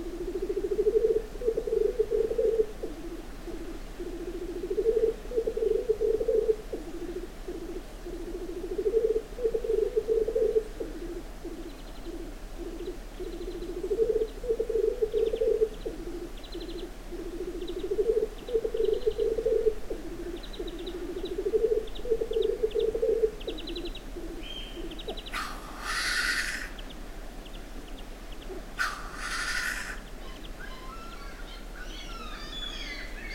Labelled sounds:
Black Grouse (Lyrurus tetrix)